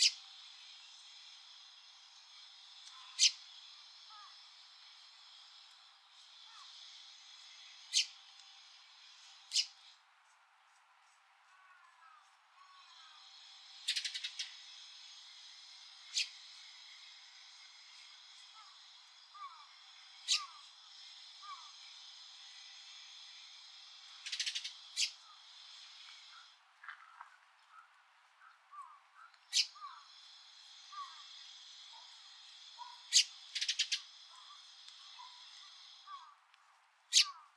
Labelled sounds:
Eurasian Tree Sparrow (Passer montanus)